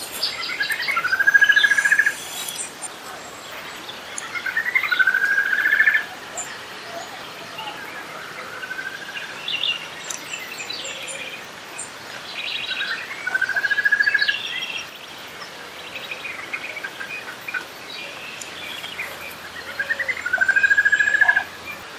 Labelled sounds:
Pectoral Antwren (Herpsilochmus pectoralis)
- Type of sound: song
- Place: Centro de lazer, Monte Santo, Bahia, Brazil
- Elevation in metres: 500
- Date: 2022-01-09 6:51